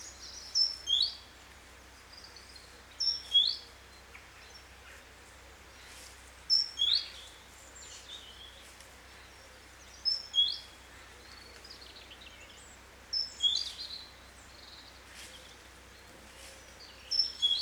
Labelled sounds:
Great Tit (Parus major)